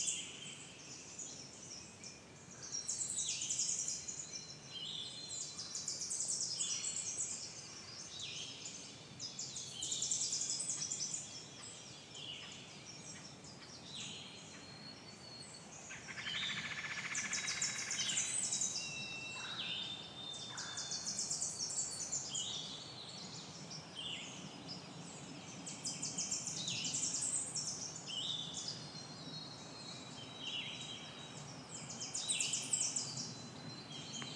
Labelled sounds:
Tennessee Warbler (Leiothlypis peregrina)
- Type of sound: song